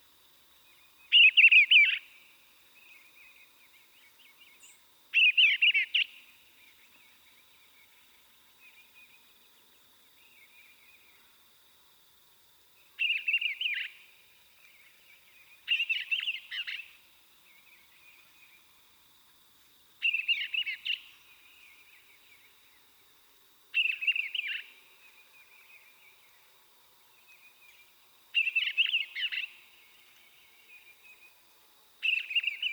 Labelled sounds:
Eastern Bluebird (Sialia sialis)